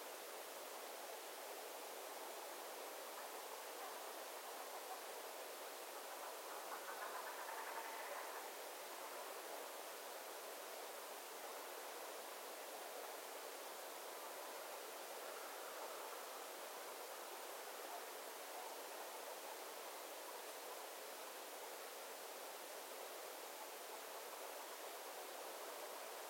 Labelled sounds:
Willow Ptarmigan (Lagopus lagopus)
- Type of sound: song